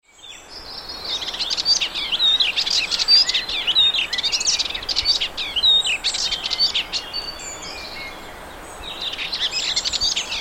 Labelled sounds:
Melodious Warbler (Hippolais polyglotta)
- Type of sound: song
- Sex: male
- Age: adult
- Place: Sisalde, Ames, A Coruña, Galicia, Spain
- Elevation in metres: 30
- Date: 2021-05-09 11:30
- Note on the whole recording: Rhythmic repetition of the same phrase. hPF 700Hz. Amplificated 5dB